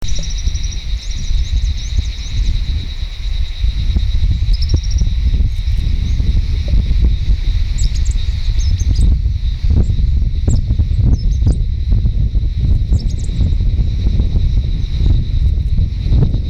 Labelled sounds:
Fire-tailed Sunbird (Aethopyga ignicauda)
- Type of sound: call
- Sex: male
- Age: adult
- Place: Tedim (near Suangpi Khua), Falam, Chin State, Myanmar
- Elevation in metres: 2100
- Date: 2017-03-21 09:00